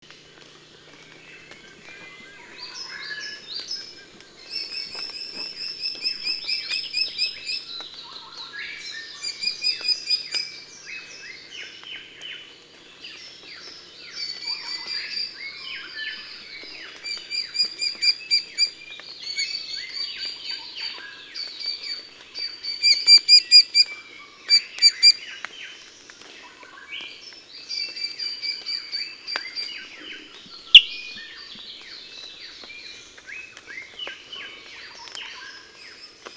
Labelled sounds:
Cryptic Honeyeater (Microptilotis imitatrix)
- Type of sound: call
- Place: Kingfisher Park, Julatten Atherton Tableland Qld, Australia
- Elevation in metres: 420
- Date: 2011-11-09 04:30
- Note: in garden